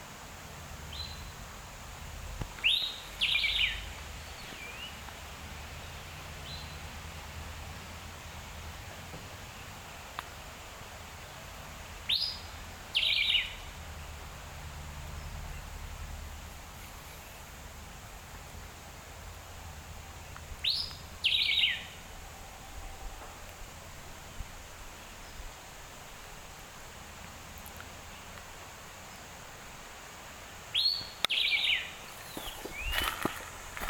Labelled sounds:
Sombre Greenbul (Andropadus importunus)
- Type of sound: call